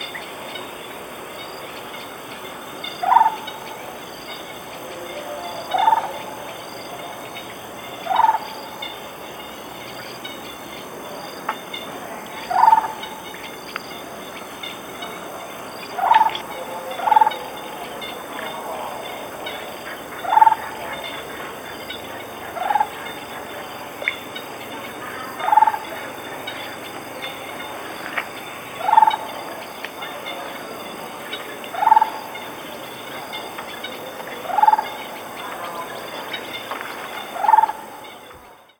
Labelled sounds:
Lineated Barbet (Psilopogon lineatus)
- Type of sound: song